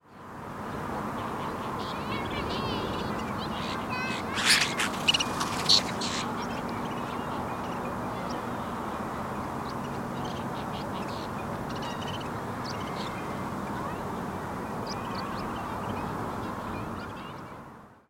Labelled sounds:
Snow Bunting (Plectrophenax nivalis)
- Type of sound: alarm call, call, flight call
- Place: Arrondissement Brugge (near Brugge), West-Vlaanderen, Vlaams Gewest, Belgium
- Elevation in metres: 0
- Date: 2022-11-13 13:30